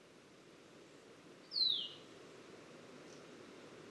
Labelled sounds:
Buff-breasted Babbler (Pellorneum tickelli)
- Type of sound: call
- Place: Kaeng Krachan National Park, Panoenthung Campsite, Km 30-32, Phetchaburi, Thailand
- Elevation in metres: 950
- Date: 2015-02-02 09:00